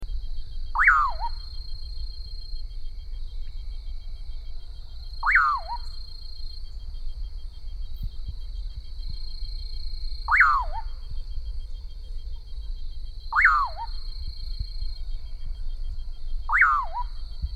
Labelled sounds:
Pauraque (Nyctidromus albicollis)
- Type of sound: song
- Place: Belo Oriente, Belo Oriente, Minas Gerais, Brazil
- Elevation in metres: 260
- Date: 2015-07-27 23:00
- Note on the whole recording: Canto onomatopeico "curiango"